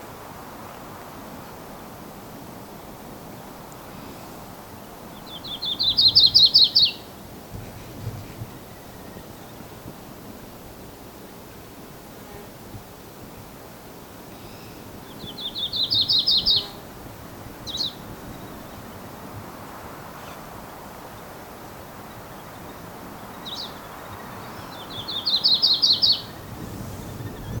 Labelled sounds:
Painted Whitestart (Myioborus pictus)
- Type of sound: song
- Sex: male
- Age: adult
- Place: Bear Canyon, Pima County, Arizona, United States
- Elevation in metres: 1800
- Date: 2020-04-06 08:43
- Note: Normalized. Male singing, tail flashing and otherwise interacting with other males in oak/pine riparian habitat